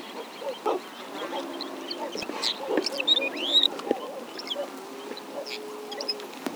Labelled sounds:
Thick-billed Lark (Ramphocoris clotbey)
- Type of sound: song
- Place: Boumalne Dades, Ouarzazate Province, Drâa-Tafilalet, Morocco
- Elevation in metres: 1500
- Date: 2024-03-12 18:00